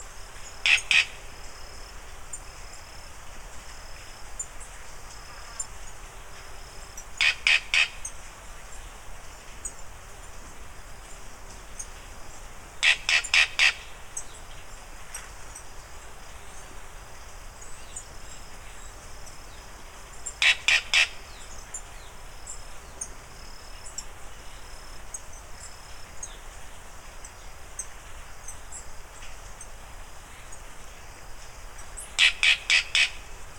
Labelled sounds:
Inca Jay (Cyanocorax yncas)
- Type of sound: call
- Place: Matamula area, Tachira 1600 -, Venezuela
- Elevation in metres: 1800
- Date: 1996-12-22 10:00